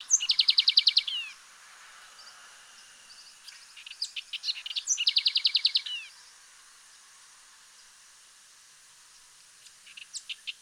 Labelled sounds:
House Wren (Troglodytes aedon)
- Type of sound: song
- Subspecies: musculus
- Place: Minatitlan, refineria de SAnta Alejandrina, Veracruz, Mexico
- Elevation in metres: 40
- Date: 2019-02-08 09:30
- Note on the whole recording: wildtronics mono amplified Tascam DR05 audacity, normalized at -2 Db y aufilter remove low pass under 650